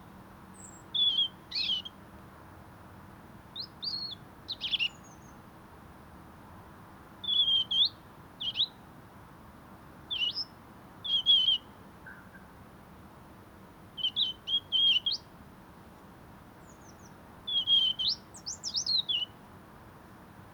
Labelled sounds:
European Robin (Erithacus rubecula)